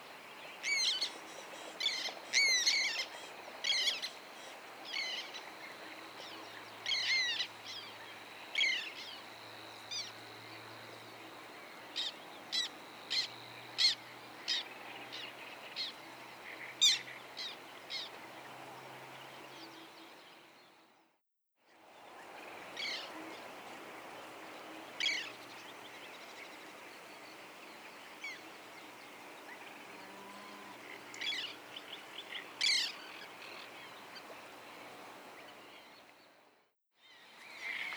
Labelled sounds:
Black Tern (Chlidonias niger)